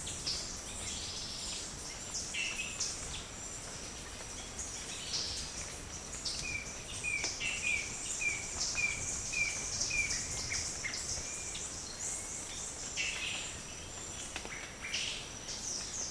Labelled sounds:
Yellow-throated Antwren (Myrmotherula ambigua)
- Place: PNN Chiribiquete, cunaré- Amú, Colombia
- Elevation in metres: 350
- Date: 2001-01-02